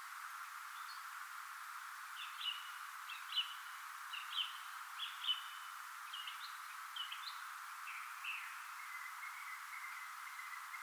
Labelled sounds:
Song Thrush (Turdus philomelos)
- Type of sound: song